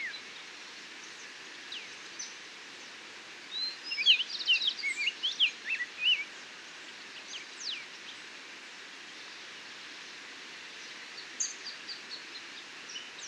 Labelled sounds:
Black-backed Grosbeak (Pheucticus aureoventris)
- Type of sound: song